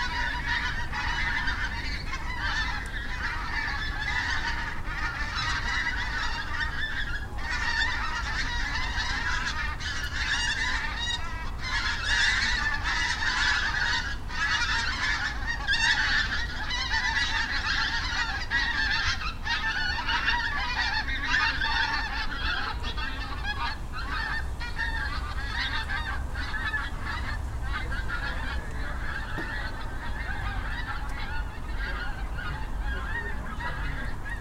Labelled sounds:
Pink-footed Goose (Anser brachyrhynchus)
- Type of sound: nocturnal flight call